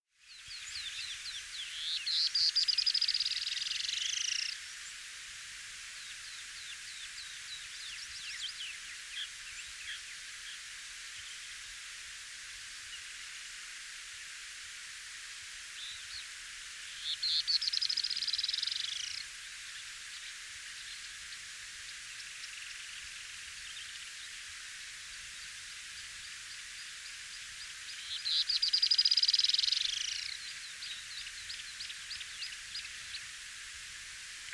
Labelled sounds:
Line-fronted Canastero (Asthenes urubambensis)
- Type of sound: song
- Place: Bosque Unchog, Huánuco, Peru
- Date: 2008-07-29 06:30
- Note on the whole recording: ID certainty 100%. (Archiv. tape 533 side A track 87 seq. A)